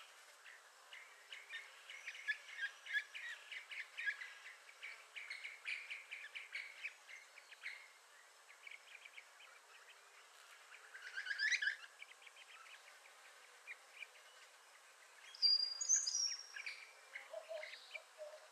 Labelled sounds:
Brown-crested Flycatcher (Myiarchus tyrannulus)